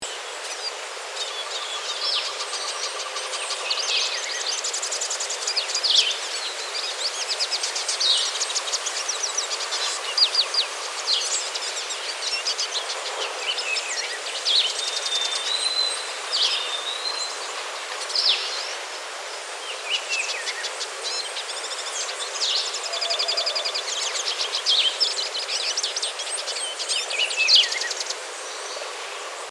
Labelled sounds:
Saffron Siskin (Spinus siemiradzkii)
- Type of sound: song
- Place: Ayampe, Manabi, Ecuador
- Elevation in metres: 50
- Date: 2008-01-15 15:45
- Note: song from a lone male sitting on a isolated small tree in a clearing; song was quite quiet, maybe a whisper song?